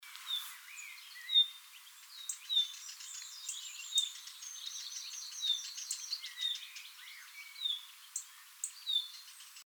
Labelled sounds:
Common Chaffinch (Fringilla coelebs)
- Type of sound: call
- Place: Ervedal, Avis, Portalegre, Portugal
- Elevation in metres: 200
- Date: 2019-04-13 11:00